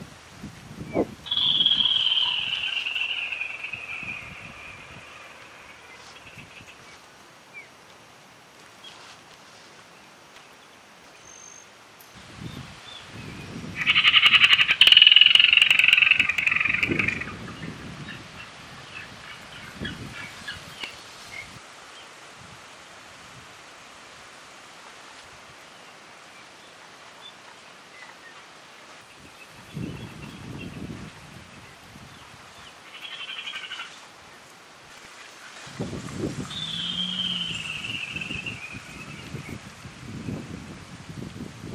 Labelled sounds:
Grey-breasted Crake (Laterallus exilis)
- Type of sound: song
- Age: adult
- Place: Palmeiras de Goiás, Palmeiras de Goiás, Goiás, Brazil
- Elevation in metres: 600
- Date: 2021-10-19 9:22